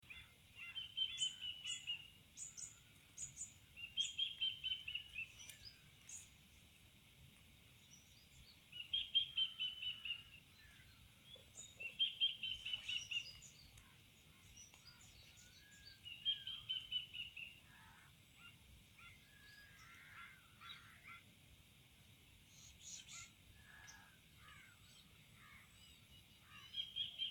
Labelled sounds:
Collared Kingfisher (Todiramphus chloris)
- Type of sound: call
- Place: Dhado, North Goa, Goa, India
- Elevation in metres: 0
- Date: 2017-02-02 11:30